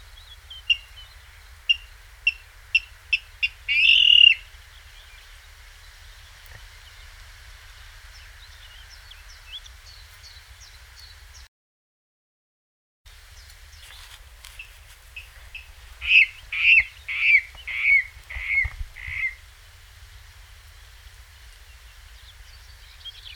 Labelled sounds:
Water Rail (Rallus aquaticus)
- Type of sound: call